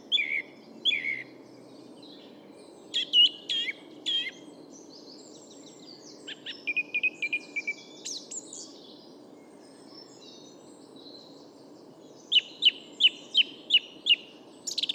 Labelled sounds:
Song Thrush (Turdus philomelos)
- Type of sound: song